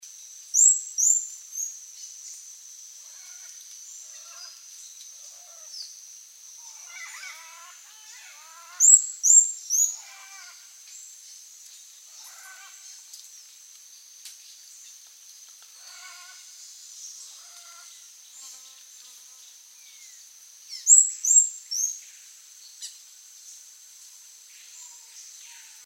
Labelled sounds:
Bar-breasted Piculet (Picumnus aurifrons)
- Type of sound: song?
- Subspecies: transfasciatus
- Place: Serra dos Carajás, PA, Brazil
- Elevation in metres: 670
- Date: 2006-01-22 14:15
- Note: One bird moving with a mixed flock